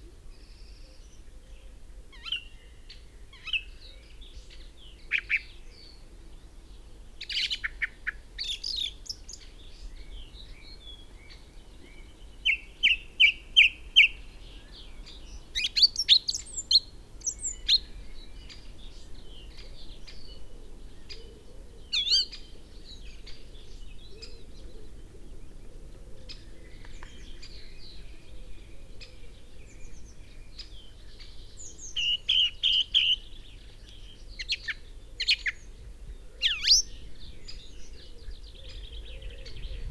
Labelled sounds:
Song Thrush (Turdus philomelos)
- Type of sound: song